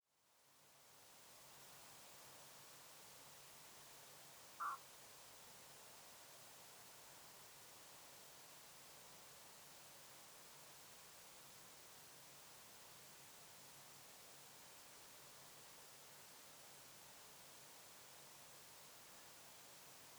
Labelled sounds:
Eurasian Bittern (Botaurus stellaris)
- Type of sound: nocturnal flight call
- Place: Sukaity, Karmana tumani, Navoiy viloyati, Uzbekistan
- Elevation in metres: 320
- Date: 2021-03-26 20:44
- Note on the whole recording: Recorded with Olympus LS-P4 and Primo EM-172 microphones Filters used : High-pass filter 500 Hz -12dB, Fade in, Fade out, Amplify +12dB